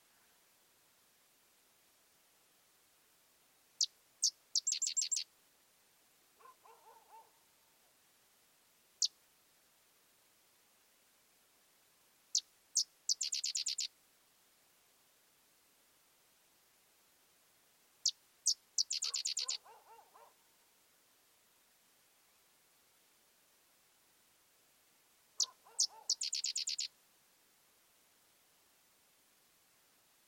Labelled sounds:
Sedge Wren (Cistothorus stellaris)
- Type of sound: song